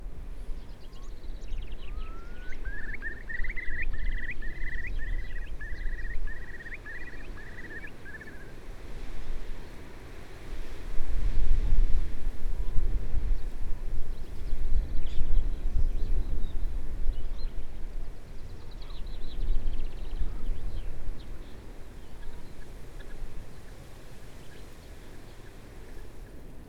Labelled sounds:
Eurasian Curlew (Numenius arquata)
- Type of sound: song
- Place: Ryedale District (near West Heslerton), North Yorkshire, England, United Kingdom
- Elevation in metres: 170
- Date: 2015-06-15 08:49